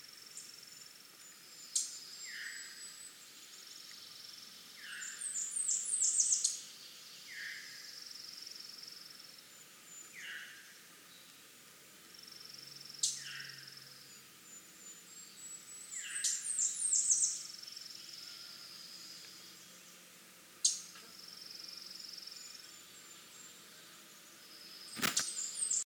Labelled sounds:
Blackburnian Warbler (Setophaga fusca)
- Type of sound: song